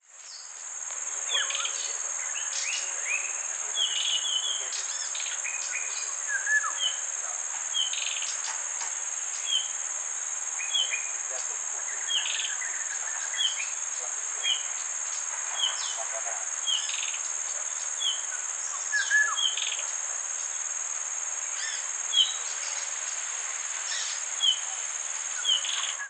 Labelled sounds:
Yellow-rumped Flycatcher (Ficedula zanthopygia)
- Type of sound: call
- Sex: male
- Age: adult
- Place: Singapore Kranji Marshes, Singapore
- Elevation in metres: 0
- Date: 2021-02-09 09:30